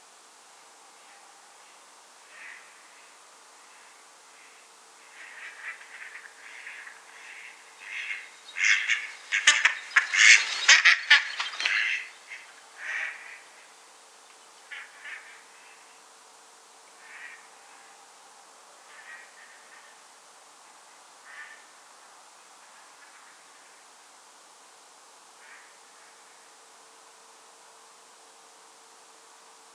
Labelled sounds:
Mallard (Anas platyrhynchos)
- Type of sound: alarm call, flight call
- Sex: female, male
- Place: Arnhem, Arnhem, Gelderland, Netherlands
- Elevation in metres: 10
- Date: 2019-05-02 02:34
- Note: female Mallard chased by male mallard